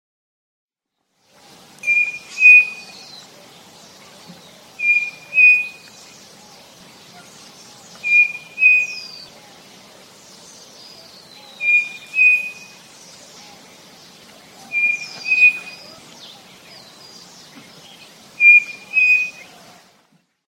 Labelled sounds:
Striped Cuckoo (Tapera naevia)
- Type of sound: song
- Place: Finca La Chaparrosa, Choluteca., Honduras
- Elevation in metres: 90
- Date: 2022-06-05 08:30